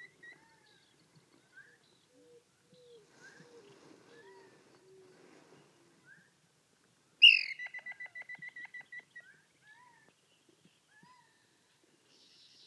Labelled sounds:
Greater Roadrunner (Geococcyx californianus)
- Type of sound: song